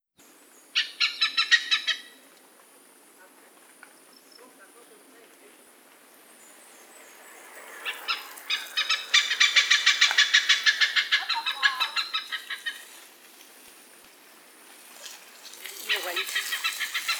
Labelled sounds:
Oriental Pied Hornbill (Anthracoceros albirostris)
- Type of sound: call
- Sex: female, male
- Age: adult
- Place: Singapore
- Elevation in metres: 0
- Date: 2023-09-09 11:58
- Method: in the hand
- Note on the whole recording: A pair of hornbills vocalizing at the top of a palm tree. The female was mainly vocalizing, with the male occasionally coming in